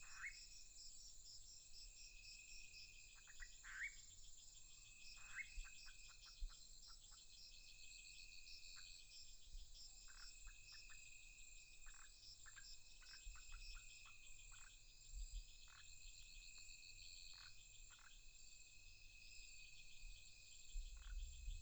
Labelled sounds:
Least Poorwill (Siphonorhis brewsteri)